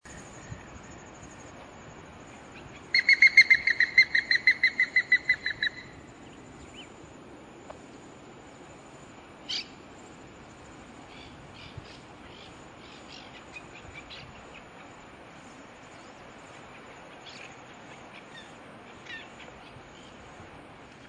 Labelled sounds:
Plumbeous Ibis (Theristicus caerulescens)
- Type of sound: call
- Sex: female, male
- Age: juvenile
- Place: El Remanso, Mercedes Department, Corrientes, Argentina
- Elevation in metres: 100
- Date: 1998-04-03 07:30
- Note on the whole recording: Calls of an ibis family (two adults and two feathered chicks) in their large stick nest. The nest was built 10 m high in an eucalyptus tree near the main house. According to the owner, Pedro Perea Muñoz, the ibises nested almost every year in the same site. They were protected as useful guardians and sentinels